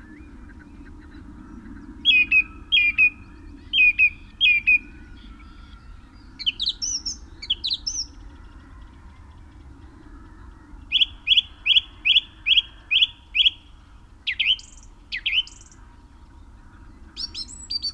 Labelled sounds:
Song Thrush (Turdus philomelos)
- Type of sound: song